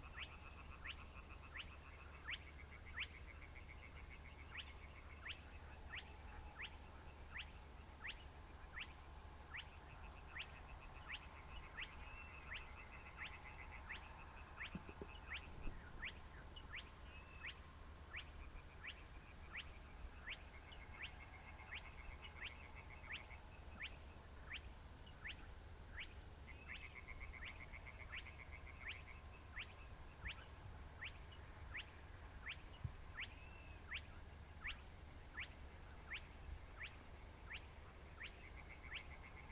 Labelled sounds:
Spotted Crake (Porzana porzana)
- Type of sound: song